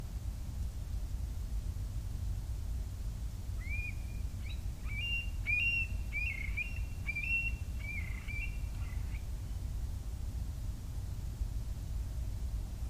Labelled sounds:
Eurasian Stone-curlew (Burhinus oedicnemus)
- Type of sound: nocturnal flight call
- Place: Saint-Avertin, Indre-et-Loire, Centre-Val de Loire, France
- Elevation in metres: 80
- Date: 2020-06-10 03:36